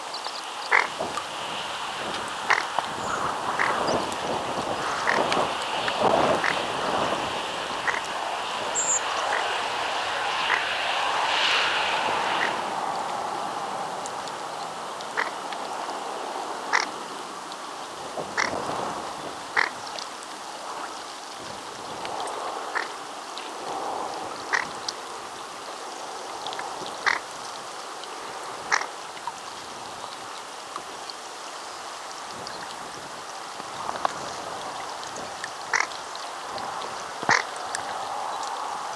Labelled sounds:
Barrow's Goldeneye (Bucephala islandica)
- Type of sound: alarm call, call
- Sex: female
- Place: Northeastern Region, Iceland
- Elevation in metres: 280
- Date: 2018-07-31 06:00